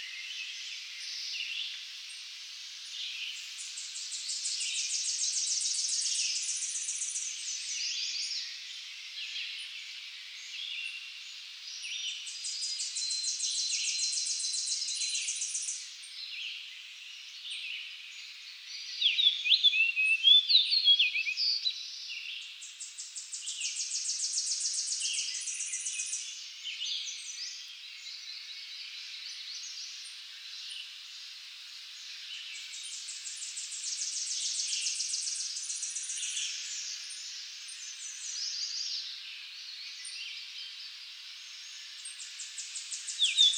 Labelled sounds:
Red Fox Sparrow (Passerella iliaca)
- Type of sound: song